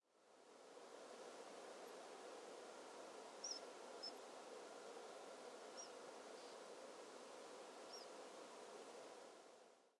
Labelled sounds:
Eurasian Coot (Fulica atra)
- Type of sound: nocturnal flight call
- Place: Landsort, Nynäshamn Municipality, Stockholms län, Sweden
- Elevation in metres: 10
- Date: 2022-04-30 23:30